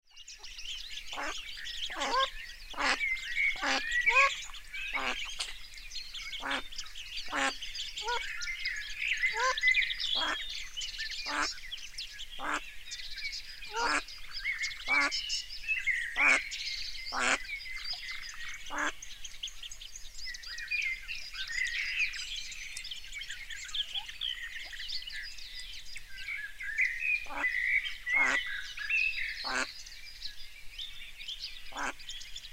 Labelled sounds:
Mallard (Anas platyrhynchos)
- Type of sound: call
- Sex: female
- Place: Lümanda vald, Saaremaa, Estonia
- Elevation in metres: 0
- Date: 2017-06-03 03:42
- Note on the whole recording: This is not the mother from the other recordings. Recorded from webcam Beaver (Kobras), Lümanda vald, Saaremaa, Estonia